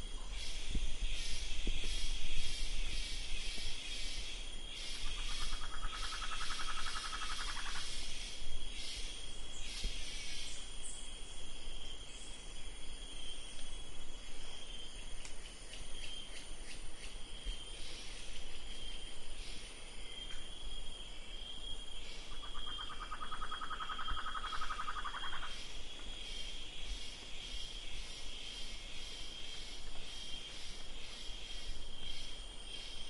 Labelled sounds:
Amazonian Antshrike (Thamnophilus amazonicus)
- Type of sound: song